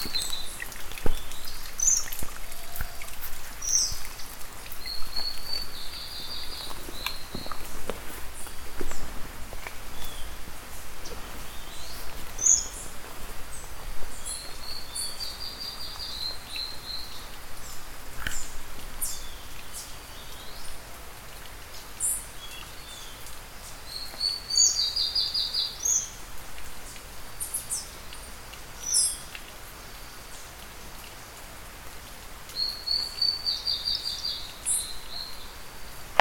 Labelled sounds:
Dull-mantled Antbird (Sipia laemosticta)
- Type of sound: call, song
- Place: El Copal Reserve, Costa Rica
- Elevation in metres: 1000
- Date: 2020-03-11 06:30